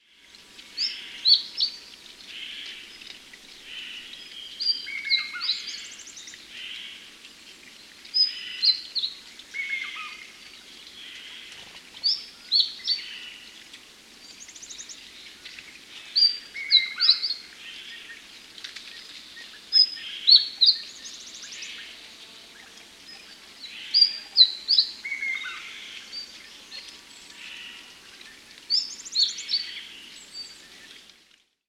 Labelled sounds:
Rufous-gorgeted Flycatcher (Ficedula strophiata)
- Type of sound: song
- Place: Sindhupalchok (near Helambu), Bagmati, Central Region, Nepal
- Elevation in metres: 3500
- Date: 2013-03-10 09:00